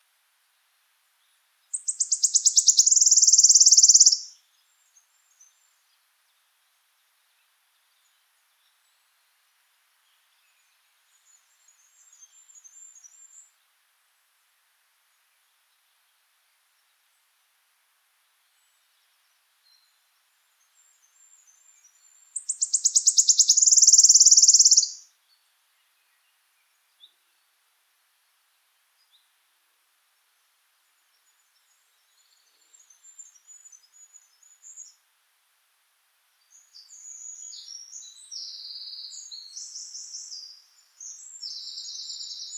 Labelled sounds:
Wood Warbler (Phylloscopus sibilatrix)
- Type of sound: song